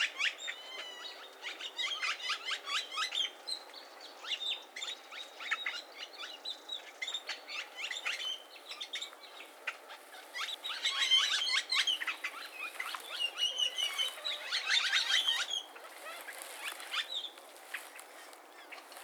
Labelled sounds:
Great-tailed Grackle (Quiscalus mexicanus)